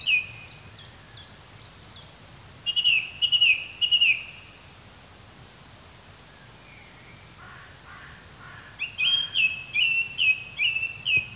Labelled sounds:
Song Thrush (Turdus philomelos)
- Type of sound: song